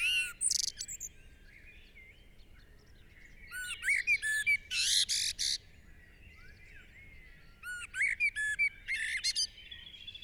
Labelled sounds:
Common Blackbird (Turdus merula)
- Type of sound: song